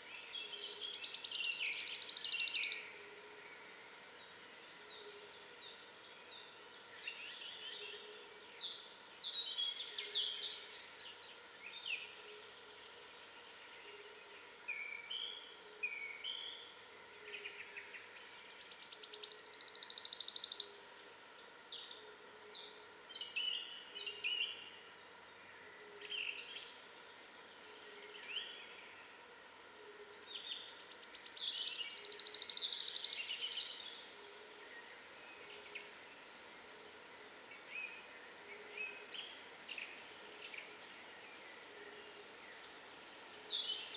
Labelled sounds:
Wood Warbler (Phylloscopus sibilatrix)
- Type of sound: song